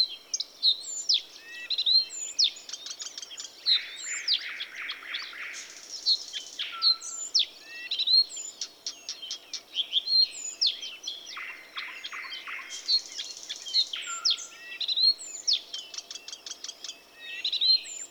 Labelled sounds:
Blyth's Reed Warbler (Acrocephalus dumetorum)